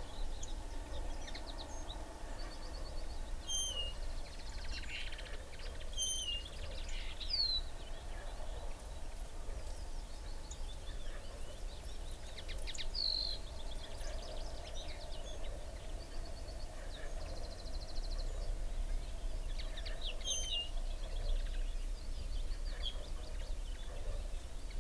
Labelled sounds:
Common Linnet (Linaria cannabina)
- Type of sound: song